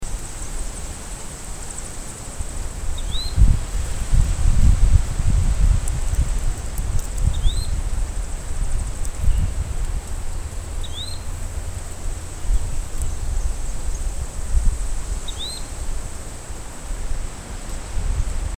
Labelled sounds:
Yellow-bellied Flycatcher (Empidonax flaviventris)
- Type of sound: call
- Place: Stanley (near Fargo), Cass County, North Dakota, United States
- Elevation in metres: 280
- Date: 2018-05-19 11:30